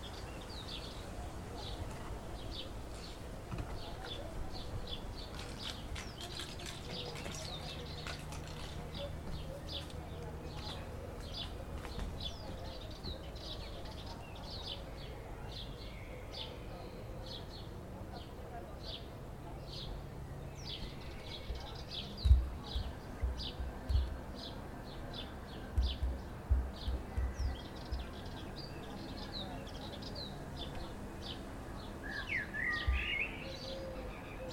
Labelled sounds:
Sardinian Warbler (Curruca melanocephala)
- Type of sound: song